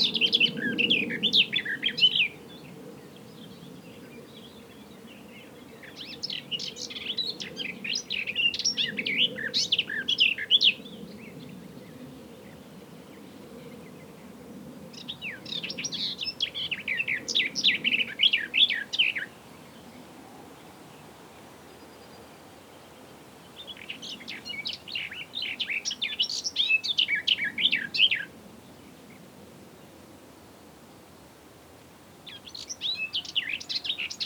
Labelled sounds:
Garden Warbler (Sylvia borin)
- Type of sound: song